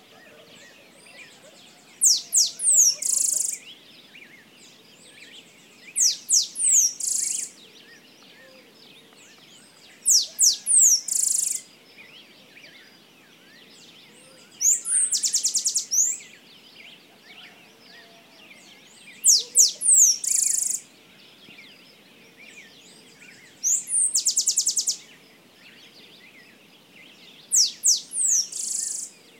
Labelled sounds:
Black-capped Sparrow (Arremon abeillei)
- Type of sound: song